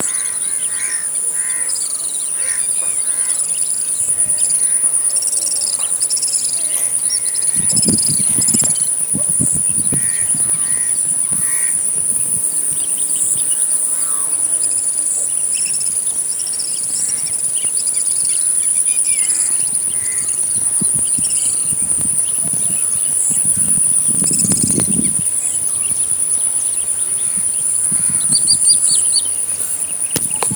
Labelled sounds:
Little Swift (Apus affinis)
- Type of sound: flight call
- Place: Venmony, Alappuzha, Kerala, India
- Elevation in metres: 10
- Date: 2016-03-29 10:30
- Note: A group of 38 birds were seen. They were flying down to the waterbody and scoop water from the surface to drink